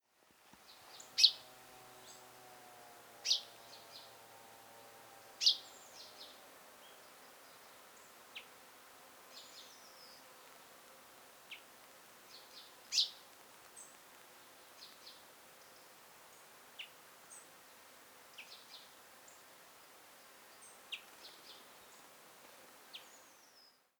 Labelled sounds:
Common Chaffinch (Fringilla coelebs)
- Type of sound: call, flight call
- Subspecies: spodiogenys
- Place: Forêt de Rafraf, Rafraf, Ras Jebel, Gouvernorat de Bizerte, Tunisia
- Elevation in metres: 40
- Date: 2015-11-12 09:10